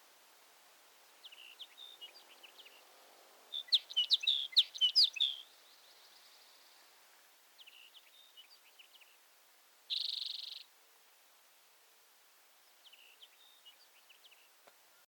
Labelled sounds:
Bell's Sparrow (Artemisiospiza belli)
- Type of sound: song